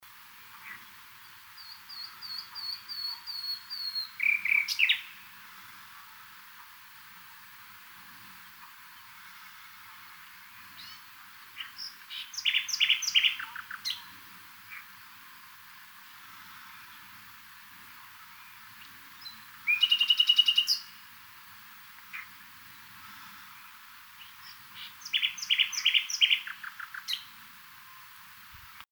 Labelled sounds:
Common Nightingale (Luscinia megarhynchos)
- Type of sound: song
- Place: Ervedal, Avis, Portalegre, Portugal
- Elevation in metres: 200
- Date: 2018-04-23 23:30